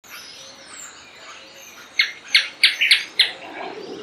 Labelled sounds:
Canebrake Groundcreeper (Clibanornis dendrocolaptoides)
- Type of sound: song
- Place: Curitiba, PR, Brazil
- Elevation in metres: 950
- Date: 2017-11-09 07:21